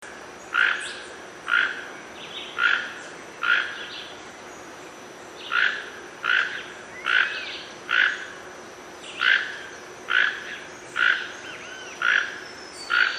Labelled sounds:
Toco Toucan (Ramphastos toco)
- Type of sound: song
- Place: São Lourenço, Minas Gerais, Brazil
- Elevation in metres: 900
- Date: 2011-09-20 07:00